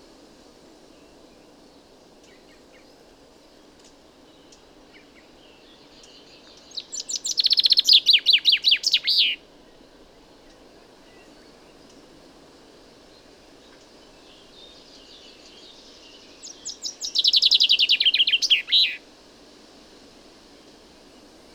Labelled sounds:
Common Chaffinch (Fringilla coelebs)
- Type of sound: song